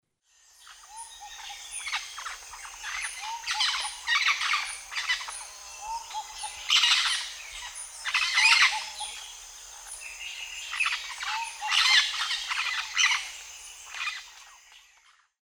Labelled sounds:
Bronze-winged Parrot (Pionus chalcopterus)
- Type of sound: call
- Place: Esmeraldas: Playa de Oro, village and vicinity, Río Santiago, Ecuador
- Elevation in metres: 120
- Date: 1996-08-29
- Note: Moore et al. 2013: Bird Sounds of Ecuador DVD Perched family group of 3 birds